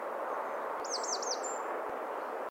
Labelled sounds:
Marsh Tit (Poecile palustris)
- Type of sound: call
- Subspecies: palustris
- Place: Lexmond, Vijfheerenlanden, Zuid-Holland, Netherlands
- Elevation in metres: 0
- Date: 2019-12-26 10:00